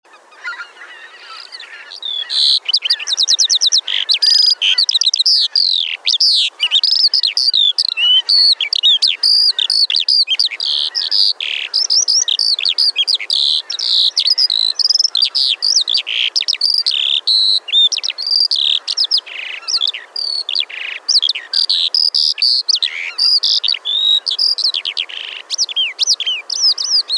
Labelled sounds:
Eurasian Skylark (Alauda arvensis)
- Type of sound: song
- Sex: male
- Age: adult
- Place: Eempolder, Netherlands
- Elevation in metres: 0
- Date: 2010-03-17